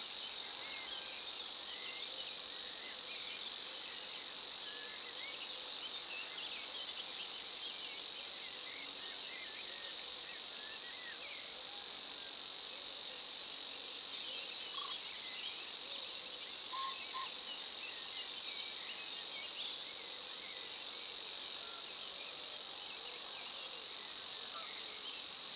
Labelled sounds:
Savi's Warbler (Locustella luscinioides)